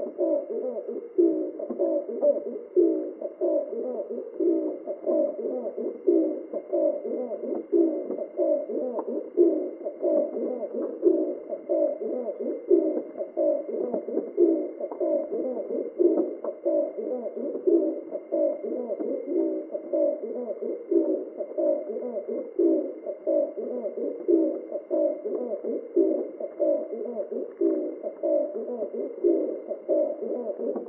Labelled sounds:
Nkulengu Rail (Himantornis haematopus)
- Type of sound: song